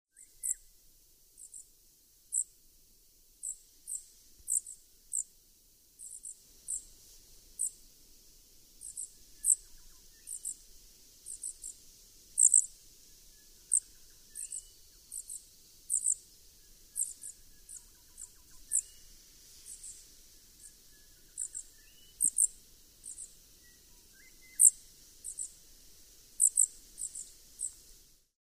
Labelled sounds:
Southern Emu-wren (Stipiturus malachurus)
- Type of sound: call
- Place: Anglesea, Victoria, Australia
- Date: 2023-10-13 11:00